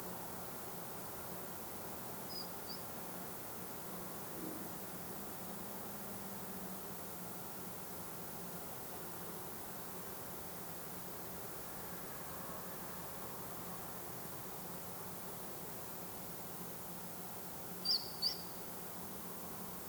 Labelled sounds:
Eurasian Coot (Fulica atra)
- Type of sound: nocturnal flight call
- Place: Amersfoort, Amersfoort, Utrecht, Netherlands
- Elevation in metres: 30
- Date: 2021-04-24 01:12
- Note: Any suggestion? Calls at 0:02 and 0:17. My guess is Alcedo atthis, e.g. XC574200